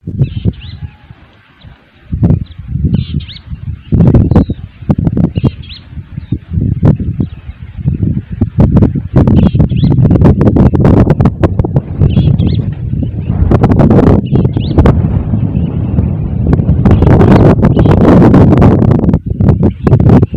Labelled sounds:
Bronzy Sunbird (Nectarinia kilimensis)
- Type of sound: call
- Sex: female
- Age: adult
- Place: Mandegee farm, oloitoktok, Kenya
- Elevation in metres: 1500
- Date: 2021-08-15 15:55
- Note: bird on a flowering shrub